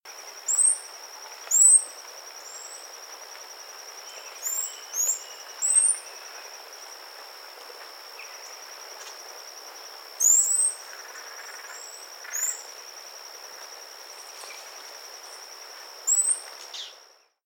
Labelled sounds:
Orange-breasted Fruiteater (Pipreola jucunda)
- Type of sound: call
- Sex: female, male
- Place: Mashpi Road, Pichincha, Ecuador
- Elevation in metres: 1400
- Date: 2017-09-25 13:30
- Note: calls of a pair, Roadside of submontane evergreen wet/cloud forest